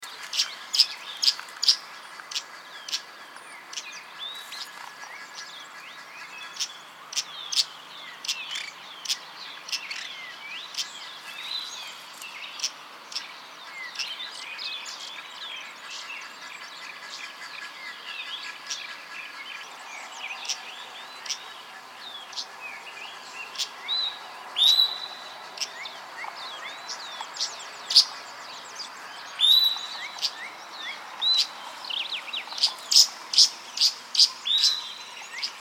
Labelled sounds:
Speckled Mousebird (Colius striatus)
- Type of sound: call
- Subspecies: striatus
- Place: Ebb & Flo area, Wilderness National Park, South Cape DC, Western Cape, South Africa
- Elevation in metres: 20
- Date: 2019-11-16 05:49